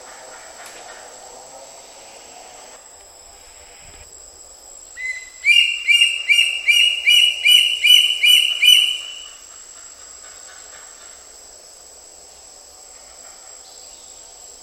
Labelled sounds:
Moluccan Goshawk (Accipiter henicogrammus)
- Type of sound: song